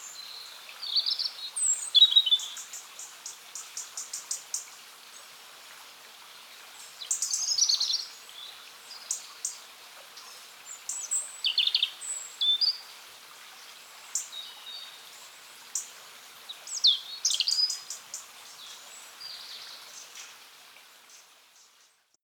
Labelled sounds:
European Robin (Erithacus rubecula)
- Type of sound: song